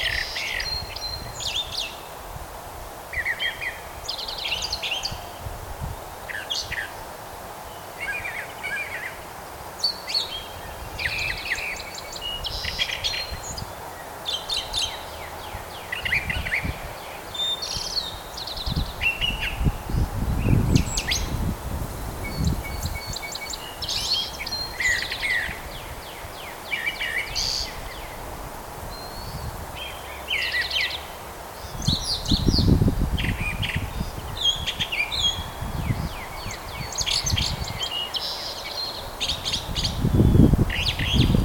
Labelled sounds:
Brown Thrasher (Toxostoma rufum)
- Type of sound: song